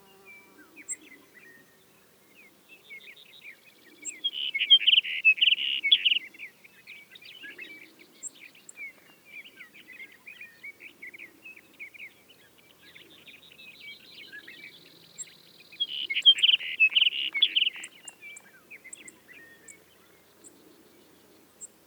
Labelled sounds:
Sagebrush Sparrow (Artemisiospiza nevadensis)
- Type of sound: song